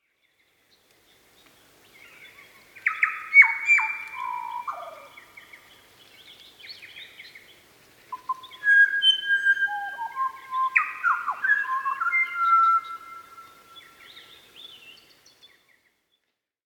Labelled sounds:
Pied Butcherbird (Cracticus nigrogularis)
- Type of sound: song
- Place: Litchfield Park, Northern Territory, Australia
- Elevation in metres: 80
- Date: 2012-10-25 07:00